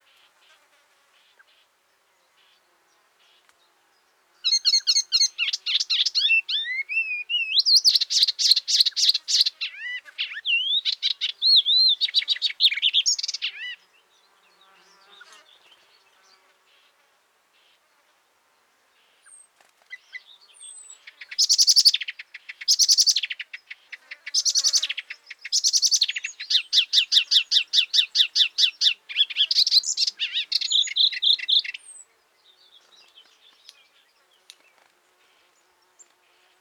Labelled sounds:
Icterine Warbler (Hippolais icterina)
- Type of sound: song
- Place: Honnelles, Hainaut, Wallonie, Belgium
- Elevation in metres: 70
- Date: 2020-06-02 10:00